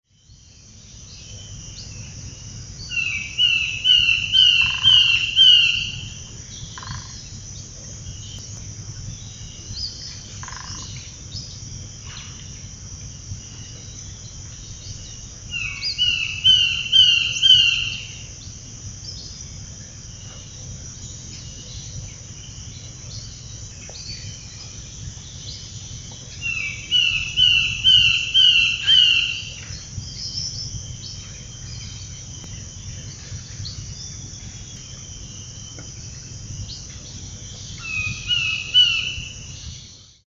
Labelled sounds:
Checker-throated Woodpecker (Chrysophlegma mentale)
- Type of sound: call